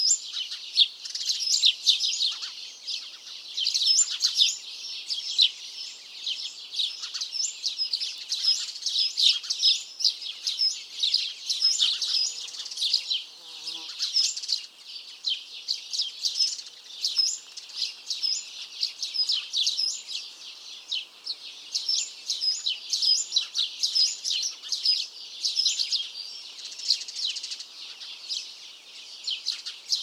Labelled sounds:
Spanish Sparrow (Passer hispaniolensis)
- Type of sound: alarm call, begging call, call, flight call, rattle call
- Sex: female, male
- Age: juvenile
- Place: Aljarafe (near Aznalcázar), Sevilla, Andalucía, Spain
- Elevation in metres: 10
- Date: 2018-05-27 09:30